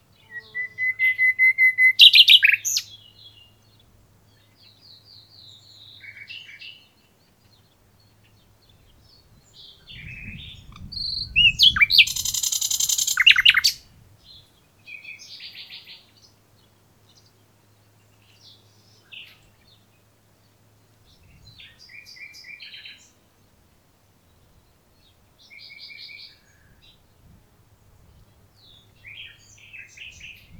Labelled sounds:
Common Nightingale (Luscinia megarhynchos)
- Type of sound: song